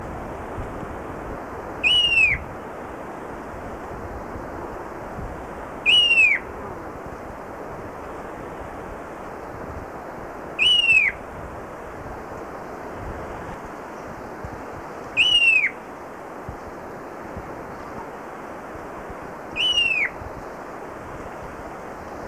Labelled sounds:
Ocellated Tapaculo (Acropternis orthonyx)
- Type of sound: song
- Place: Páramo del Batallon, Tachira, Venezuela
- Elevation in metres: 2700
- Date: 1996-12-18 06:00
- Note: ID certainty 100%. (Archiv. tape 49 side A track 10 seq. C)